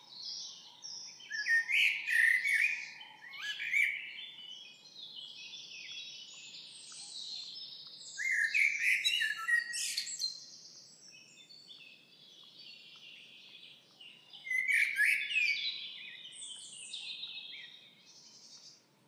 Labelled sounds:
Common Blackbird (Turdus merula)
- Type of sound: song